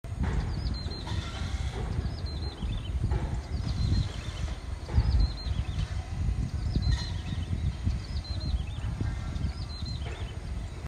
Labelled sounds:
Yellow-bellied Prinia (Prinia flaviventris)
- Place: Wenzhou Shi, Zhejiang Sheng, China
- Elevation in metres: 10
- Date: 2021-05-15 10:00